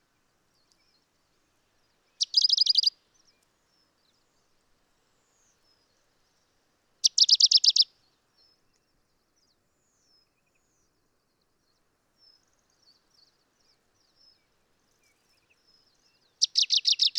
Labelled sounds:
Tickell's Leaf Warbler (Phylloscopus affinis)
- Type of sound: song